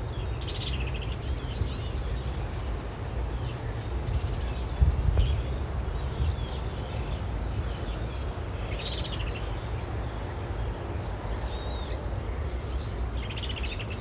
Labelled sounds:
Brown-headed Thrush (Turdus chrysolaus)